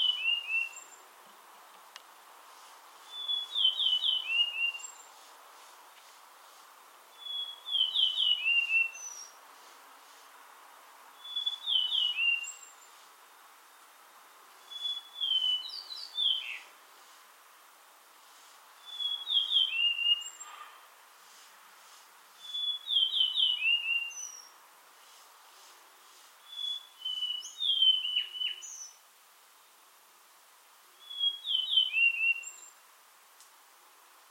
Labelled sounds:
Brown Scrub Robin (Cercotrichas signata)
- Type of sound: song